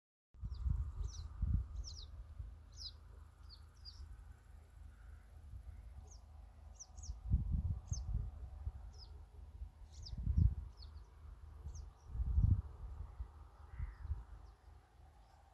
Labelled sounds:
Western Yellow Wagtail (Motacilla flava)
- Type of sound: call
- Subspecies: flava
- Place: Celico, Province of Cosenza, Calabria, Italy
- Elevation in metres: 1100
- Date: 2021-09-10 16:53